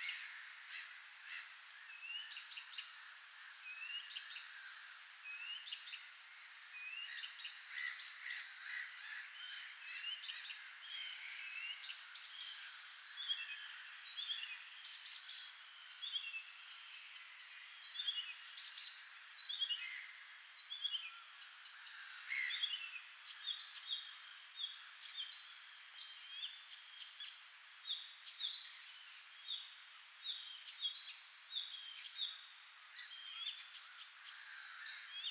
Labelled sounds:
Blyth's Reed Warbler (Acrocephalus dumetorum)
- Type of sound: song